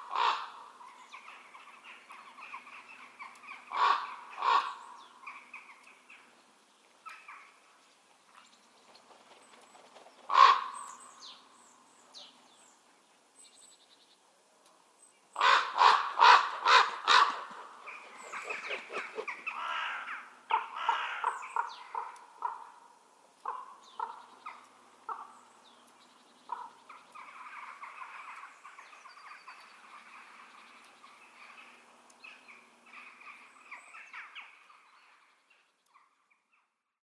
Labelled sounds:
Northern Raven (Corvus corax)
- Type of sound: call